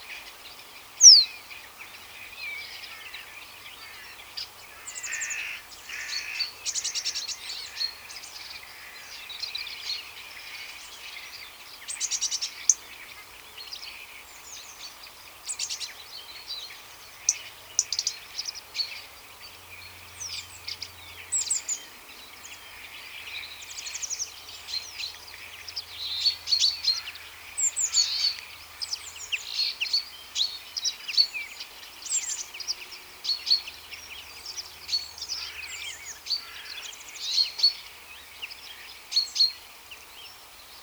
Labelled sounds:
Common Reed Bunting (Emberiza schoeniclus)
- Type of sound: flight call